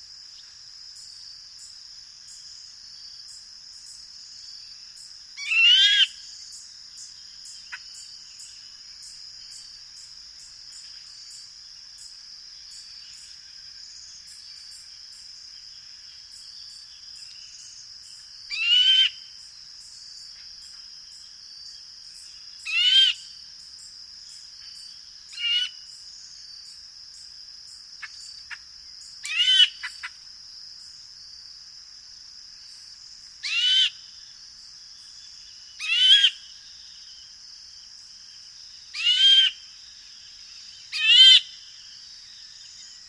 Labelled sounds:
Clay-colored Thrush (Turdus grayi)
- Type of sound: call
- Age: juvenile
- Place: Camino al Parque la Estanzuela, Mexico
- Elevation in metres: 650
- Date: 2017-07-24 06:30
- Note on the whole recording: wildtronics mono amplified DR05. AUfilter, normalized -2 db